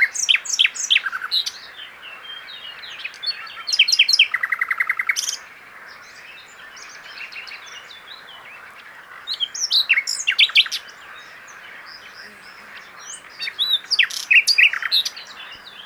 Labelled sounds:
Common Nightingale (Luscinia megarhynchos)
- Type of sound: song